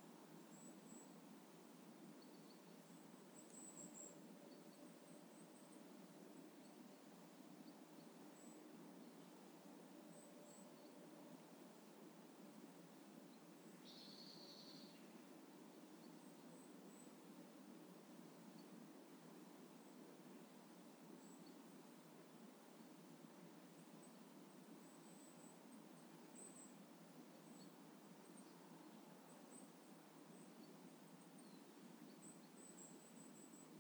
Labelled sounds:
Goldcrest (Regulus regulus)
- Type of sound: call